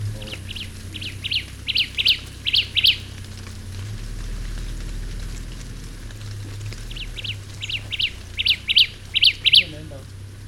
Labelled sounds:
Evergreen Forest Warbler (Bradypterus lopezi)
- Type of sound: song
- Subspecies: usambarae
- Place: Taita-Taveta County, Kenya
- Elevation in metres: 1800
- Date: 2022-11-23 09:00